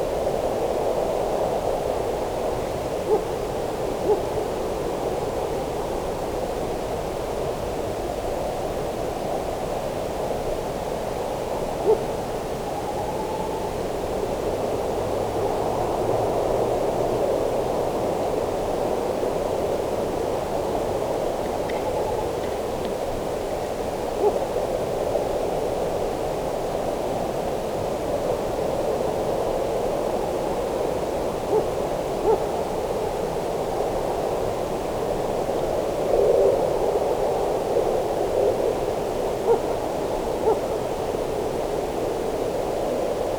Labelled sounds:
Ural Owl (Strix uralensis)